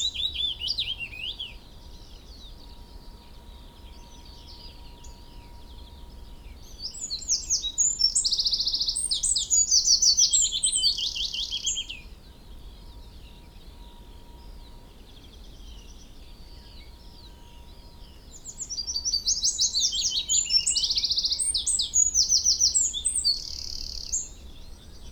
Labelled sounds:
Willow Warbler (Phylloscopus trochilus)
- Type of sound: song